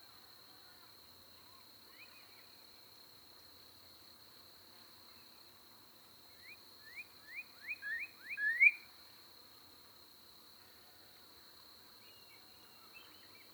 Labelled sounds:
Northern Cardinal (Cardinalis cardinalis)